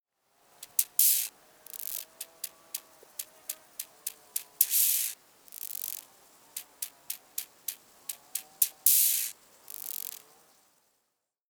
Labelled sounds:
Iberian Banded Grasshopper (Arcyptera tornosi)
- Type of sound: calling song
- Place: Puerto de la Fuenfria, Revenga, Segovia, Castilla y León, Spain
- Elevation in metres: 1800
- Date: 2017-07-14 15:00